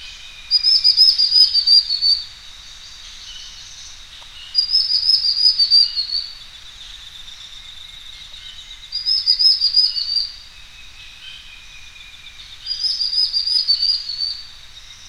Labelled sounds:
White-bibbed Antbird (Myrmoderus loricatus)